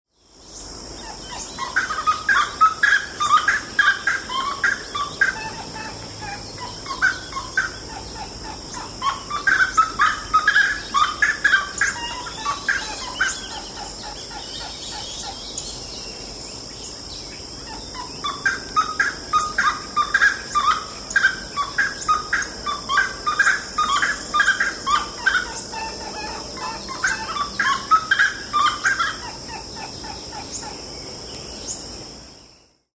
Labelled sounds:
Grey-cowled Wood Rail (Aramides cajaneus)
- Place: PRN Barbas -Bremen // Sendero Yarumal, Colombia
- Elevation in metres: 1700
- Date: 2022-08-06 08:00